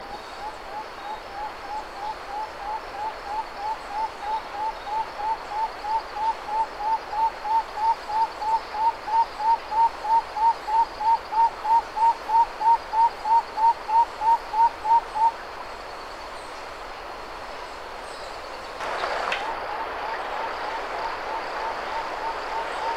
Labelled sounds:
Spotted Bamboowren (Psilorhamphus guttatus)
- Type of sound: song
- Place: Ubatuba - Pica Pau area, Sao Paulo, Brazil
- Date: 2004-08-13 16:00
- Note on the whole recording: ID certainty 100%. (Archiv. tape 336 side A track 12 seq. B)